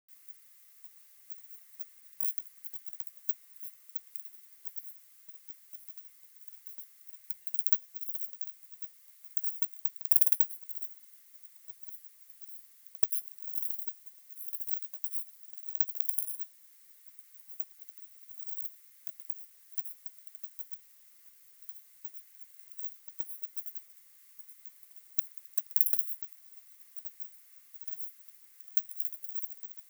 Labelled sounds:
Common Noctule (Nyctalus noctula)
- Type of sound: social call
- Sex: male
- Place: Frauenfeld, Frauenfeld District, Thurgau, Switzerland
- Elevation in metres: 380
- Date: 2024-03-20 19:58
- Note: Noctules flying near nestboxes where they were captured and identified 4 days earlier